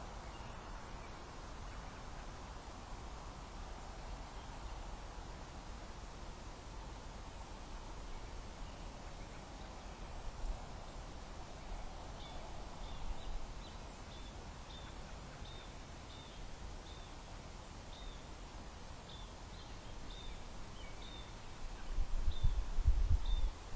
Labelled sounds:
American Dusky Flycatcher (Empidonax oberholseri)
- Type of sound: call